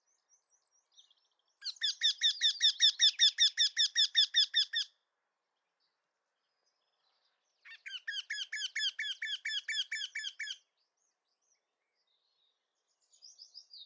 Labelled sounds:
Eurasian Wryneck (Jynx torquilla)
- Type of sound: duet, song
- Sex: female, male
- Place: Saint-Pierre, Jura, Bourgogne-Franche-Comté, France
- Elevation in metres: 900
- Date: 2021-04-20 06:30